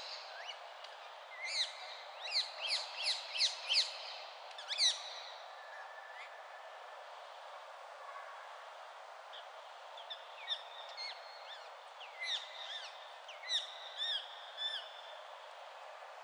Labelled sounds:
Rose-ringed Parakeet (Psittacula krameri)